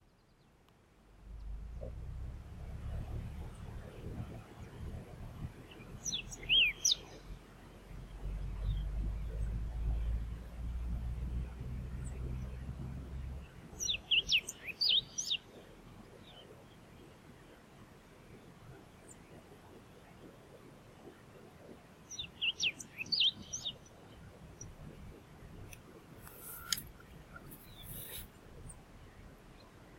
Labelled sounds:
Golden-billed Saltator (Saltator aurantiirostris)
- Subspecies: iteratus
- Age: adult
- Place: Rio Chonta, Valle de Sangal, Cajamarca, Peru
- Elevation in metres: 2900
- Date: 2020-09-19 10:30